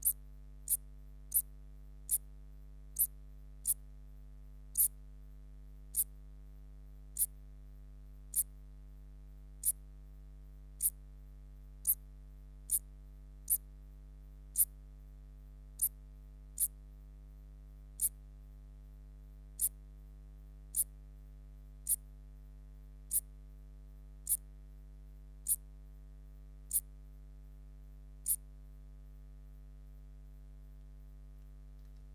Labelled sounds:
Uvarov's Marbled Bush-cricket (Eupholidoptera uvarovi)
- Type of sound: calling song